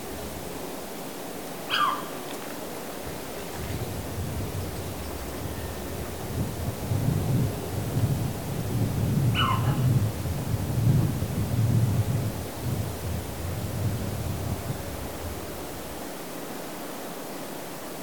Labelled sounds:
Little Owl (Athene noctua)
- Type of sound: call
- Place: Amersfoort, Amersfoort, Utrecht, Netherlands
- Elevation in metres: 10
- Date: 2021-02-24 01:40